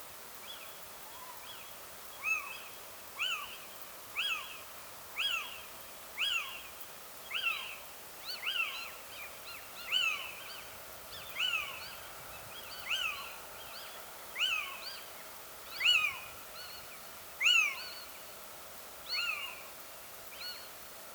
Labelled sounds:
Little Owl (Athene noctua)
- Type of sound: call, song
- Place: Villepreux, Yvelines, Île-de-France, France
- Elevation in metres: 80
- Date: 2020-03-19 00:00